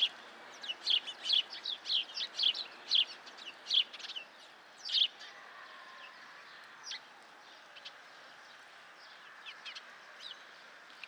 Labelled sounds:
Italian Sparrow (Passer italiae)